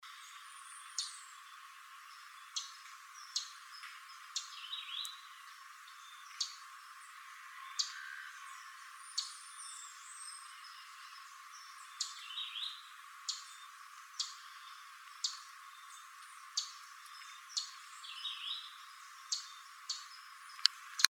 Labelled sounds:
Canada Warbler (Cardellina canadensis)
- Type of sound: call
- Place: Pava Negra Nature Reserve - Florencia, Caquetá., Colombia
- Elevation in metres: 1400
- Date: 2021-10-25 11:00